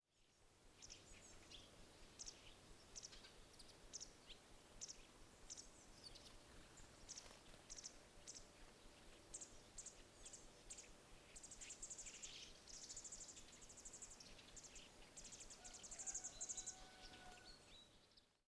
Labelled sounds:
White Wagtail (Motacilla alba)
- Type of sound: begging call, call
- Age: adult, juvenile
- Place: Gmina Narewka (near Siemianówka), Powiat hajnowski, Podlaskie, Poland
- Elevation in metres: 150
- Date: 2021-07-21 05:00